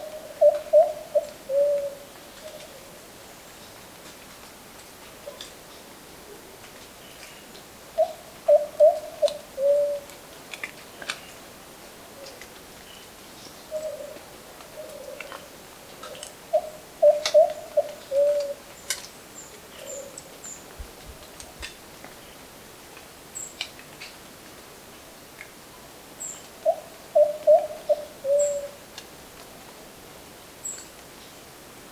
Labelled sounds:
Plumbeous Pigeon (Patagioenas plumbea)
- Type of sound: song